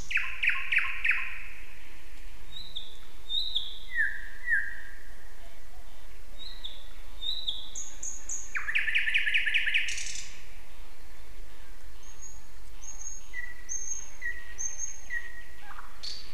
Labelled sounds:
Thrush Nightingale (Luscinia luscinia)
- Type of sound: song